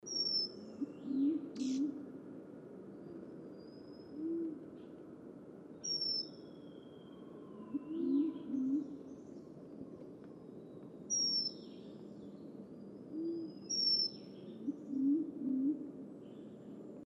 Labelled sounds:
Dark-backed Imperial Pigeon (Ducula lacernulata)
- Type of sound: song
- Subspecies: williami
- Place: Mt Ijen access road, Kabupaten Banyuwangi, Jawa Timur, Indonesia
- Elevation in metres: 1700
- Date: 2019-02-20 06:51